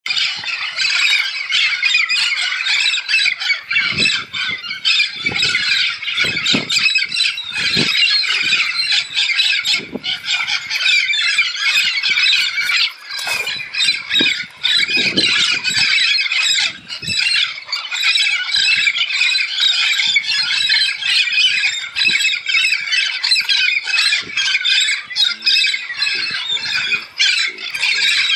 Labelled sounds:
Red-spectacled Amazon (Amazona pretrei)
- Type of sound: song
- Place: Urupema. Pousada Rio dos Touros, Santa Catarina, Brazil
- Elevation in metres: 1400
- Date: 2018-04-14 7:08